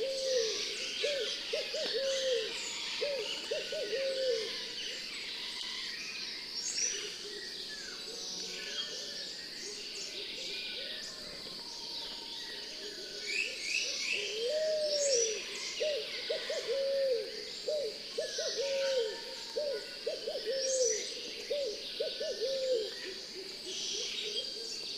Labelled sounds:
Red-billed Pigeon (Patagioenas flavirostris)
- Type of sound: song